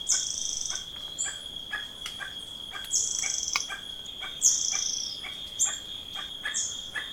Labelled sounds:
Cinnamon Flycatcher (Pyrrhomyias cinnamomeus)
- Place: Finca la Ermita, estribación del cerro Espejuelo, en la vereda Naranjal, Coromoro, Santander, Colombia
- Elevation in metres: 2300
- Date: 2021-05-25 07:00